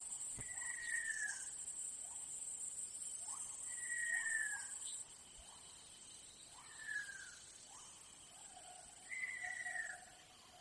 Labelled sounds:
Rufous-tailed Shama (Copsychus pyrropygus)
- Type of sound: song
- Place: Endau, Mersing, Johor, Malaysia
- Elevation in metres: 30
- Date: 2015-03-12 09:30